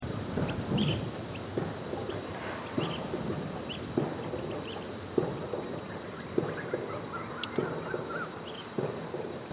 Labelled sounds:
Blue-tailed Bee-eater (Merops philippinus)
- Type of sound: flight call, building work
- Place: Sa Khu, Amphoe Thalang, Chang Wat Phuket, Thailand
- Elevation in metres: 10
- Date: 2023-01-21 11:30